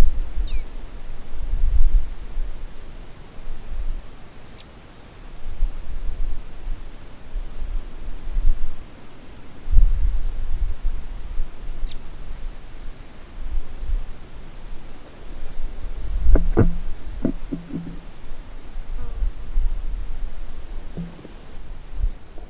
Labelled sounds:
Black-bellied Seedeater (Sporophila melanogaster)
- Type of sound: call